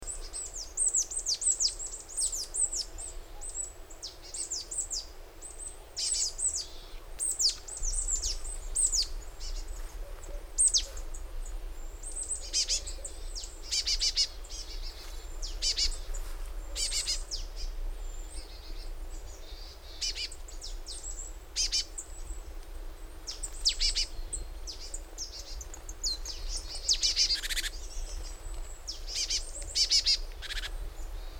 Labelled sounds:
Marsh Tit (Poecile palustris)
- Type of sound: call
- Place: Gmina Dzierzgowo, Mława County, Masovian Voivodeship, Poland
- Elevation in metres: 140
- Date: 2018-10-19 09:00